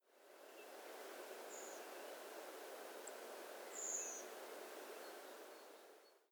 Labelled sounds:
Redwing (Turdus iliacus)
- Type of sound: flight call
- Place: Tychy Hetmańska (near Tychy), Tychy, śląskie, Poland
- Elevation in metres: 260
- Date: 2020-03-23 05:12